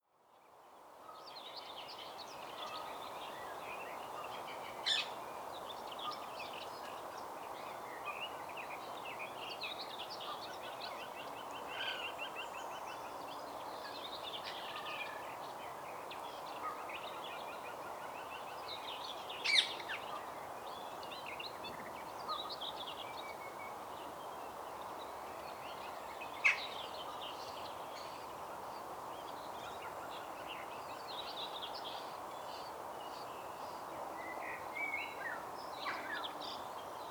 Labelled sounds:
Rose-ringed Parakeet (Psittacula krameri)
- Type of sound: call
- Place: Coombe Country park, Coventry, Warwickshire, England, United Kingdom
- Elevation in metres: 80
- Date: 2021-05-19 15:32